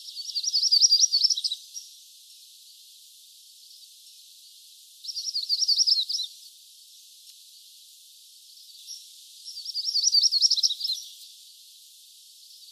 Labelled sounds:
Myrtle Warbler (Setophaga coronata)
- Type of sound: song
- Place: 1, Charlotte (near Charlotte), Mecklenburg, North Carolina, United States
- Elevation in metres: 190
- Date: 2013-04-21 10:00
- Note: In the trees of a garden in a residential area (suburbs of Charlotte). Warbler ? Thanks in advance for your opinions. Bernard BOUSQUET Determination by Terry Davis, Martin St-Michel